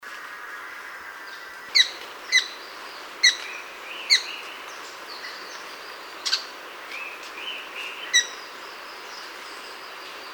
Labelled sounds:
Oustalet's Tyrannulet (Phylloscartes oustaleti)
- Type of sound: call
- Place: Parque do Zizo, Sao Paulo state, Brazil
- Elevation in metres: 700
- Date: 2006-11-08 14:36
- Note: montane forest - begging call?